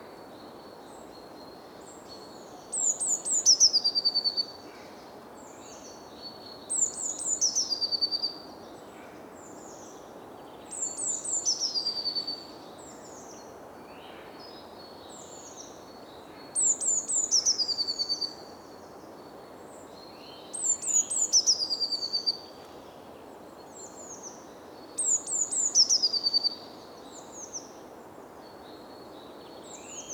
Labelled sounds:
Eurasian Blue Tit (Cyanistes caeruleus)
- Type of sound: song